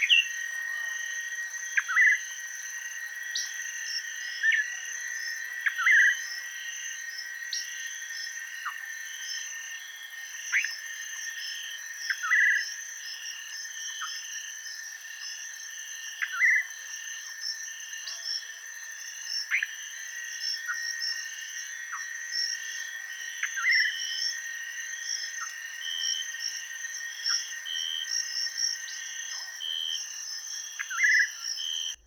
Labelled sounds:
Blue Mockingbird (Melanotis caerulescens)
- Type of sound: call